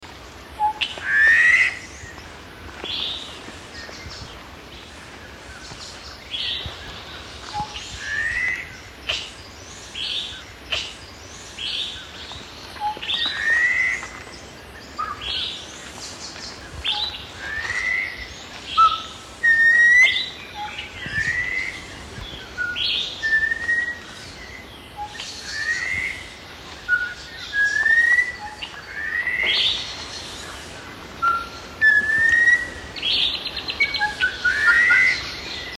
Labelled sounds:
Black-fronted Bushshrike (Chlorophoneus nigrifrons)
- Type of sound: call
- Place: Woodbush Forest, Limpopo, South Africa
- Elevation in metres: 1426
- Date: 2003-10-11
- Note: Caution: Calls at 19, 23, 27, and 31 seconds may be David Letsoalo's imitation as the second note is not as harsh